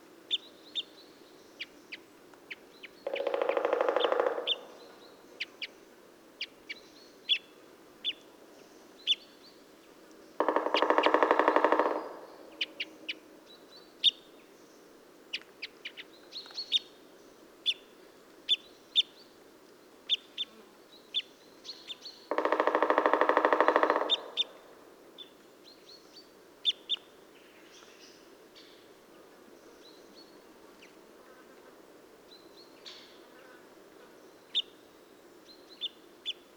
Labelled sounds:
Parrot Crossbill (Loxia pytyopsittacus)
- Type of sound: call